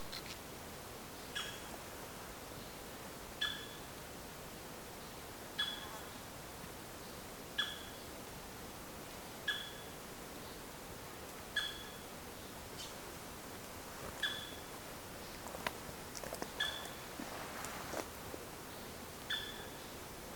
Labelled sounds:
Lineated Woodpecker (Dryocopus lineatus)
- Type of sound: call
- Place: Tikal, Peten, Guatemala
- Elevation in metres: 300
- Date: 2016-12-18 14:00